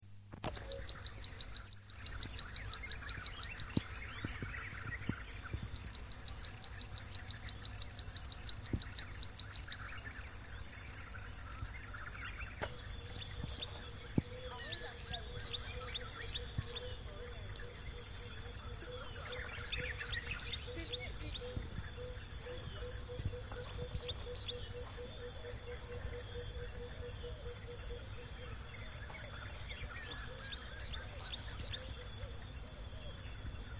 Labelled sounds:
Tawny-flanked Prinia (Prinia subflava)
- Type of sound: song
- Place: Gola Forest, Sierra Leone
- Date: 2006-12-13